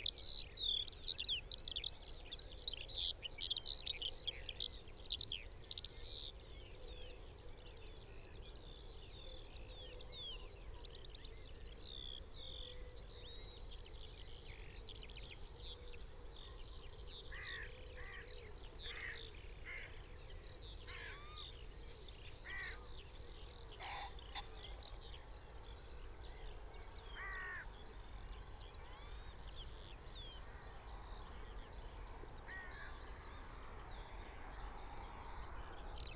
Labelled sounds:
Eurasian Skylark (Alauda arvensis)
- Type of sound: song